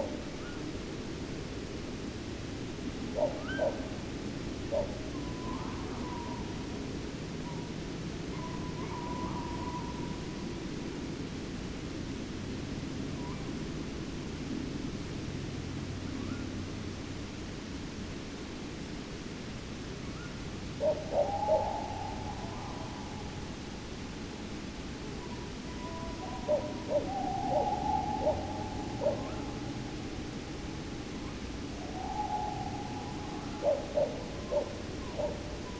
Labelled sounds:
Tawny Owl (Strix aluco)
- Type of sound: song